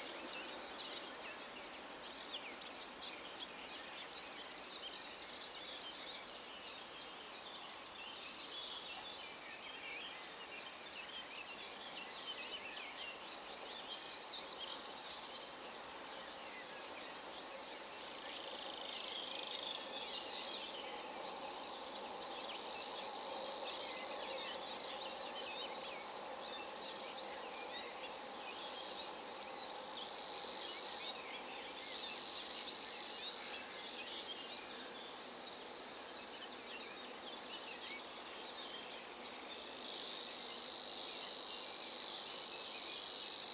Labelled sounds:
Savi's Warbler (Locustella luscinioides)